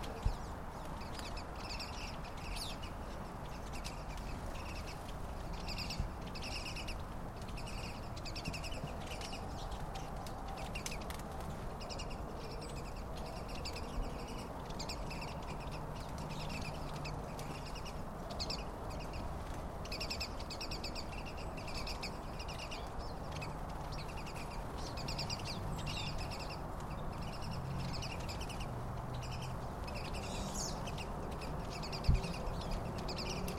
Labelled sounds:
Pine Siskin (Spinus pinus)